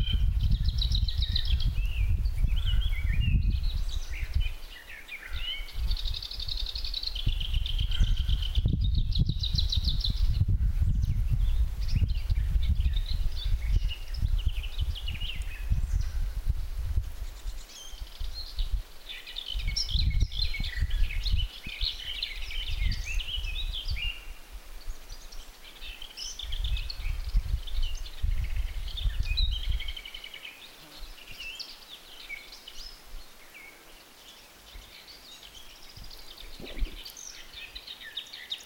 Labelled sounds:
Garden Warbler (Sylvia borin)
- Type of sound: song